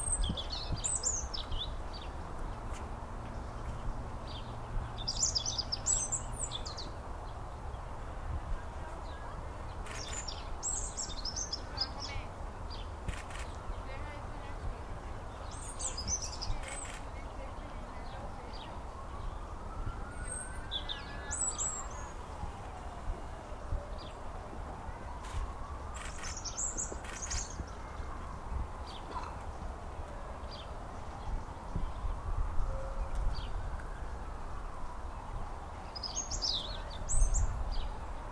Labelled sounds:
European Robin (Erithacus rubecula)
- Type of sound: song